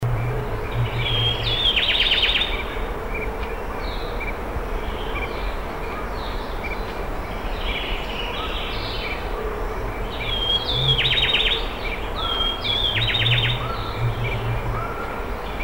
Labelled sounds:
Rufous-breasted Wren (Pheugopedius rutilus)
- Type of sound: song
- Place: Reserva Los Besotes_Vereda Los Besotes (Cerro Los Besotes), municipio Valledupar, Cesar, Colombia
- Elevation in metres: 800
- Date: 2001-05-28 07:30